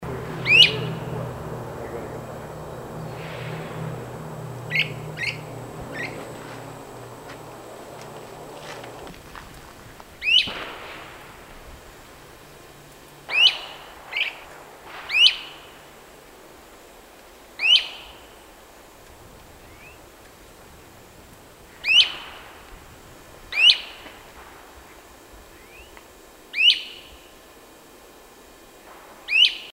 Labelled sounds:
Great Crested Flycatcher (Myiarchus crinitus)
- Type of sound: call
- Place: Babcock-Webb Wildlife Management Area, Punta Gorda, Florida, United States
- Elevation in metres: 10
- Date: 2013-04-07 15:30
- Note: Single bird in open pine woodland